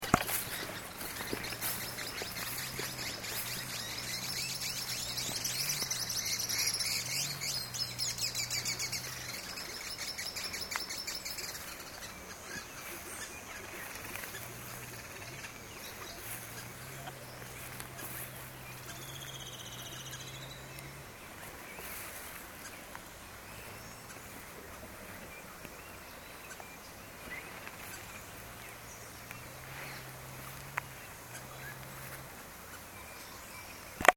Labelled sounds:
Pale-headed Jacamar (Brachygalba goeringi)
- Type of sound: song
- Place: Hato La Aurora, Paz de Ariporo, Casanare, Colombia
- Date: 2013-05-15 09:30
- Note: Recording cut off at the beginning. In response to playback of previous recordings of the same individuals